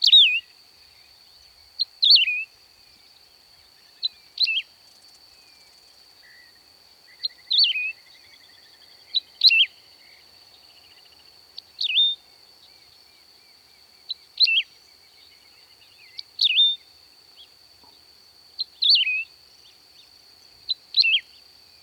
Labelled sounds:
Wedge-tailed Grass Finch (Emberizoides herbicola)
- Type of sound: song